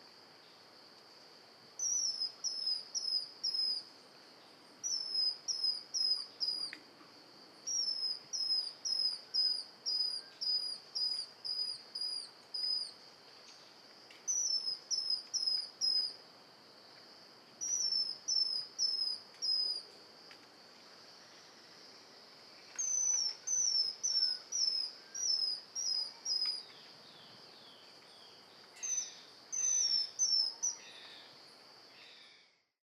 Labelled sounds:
White-eyed Stipplethroat (Epinecrophylla leucophthalma)
- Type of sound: song